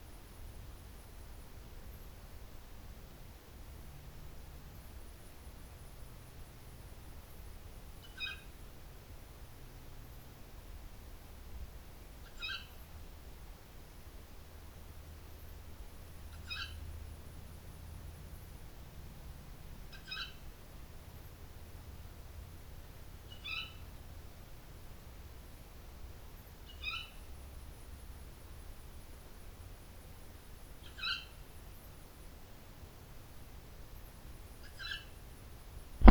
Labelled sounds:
Tawny Owl (Strix aluco)
- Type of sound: begging call